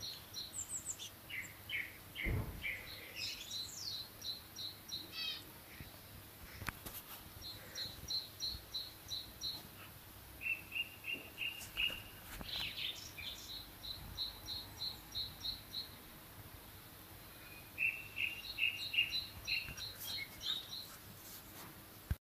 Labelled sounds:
Song Thrush (Turdus philomelos)
- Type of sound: subsong